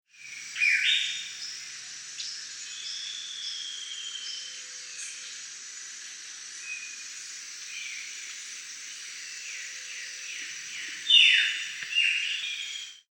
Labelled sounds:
Rufous Piha (Lipaugus unirufus)
- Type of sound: call
- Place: Esquinas lodge, Piedras Blancas NP, Puntarenas, Costa Rica
- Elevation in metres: 100
- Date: 2010-03-21 09:30
- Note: (Background: Chestnut-backed Antbird, Long-billed Gnatwren)